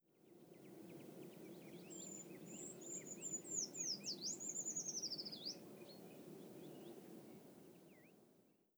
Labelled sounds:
Eurasian Treecreeper (Certhia familiaris)
- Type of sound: song
- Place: Gemeinde Dünserberg (near Dünserberg), Feldkirch, Vorarlberg, Austria
- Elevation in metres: 1500
- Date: 2024-03-20 10:00
- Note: wSNR 22db(ISO/ITU)